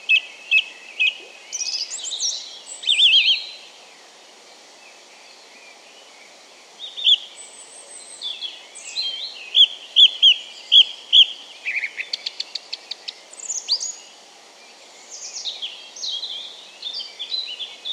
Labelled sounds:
Song Thrush (Turdus philomelos)
- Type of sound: song